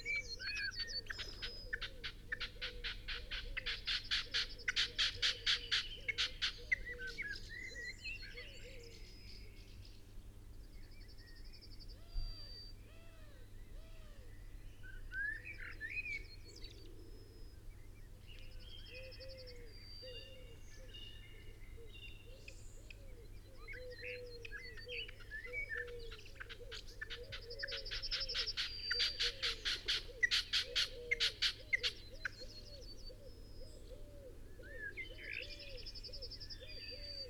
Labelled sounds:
Red-legged Partridge (Alectoris rufa)
- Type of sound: call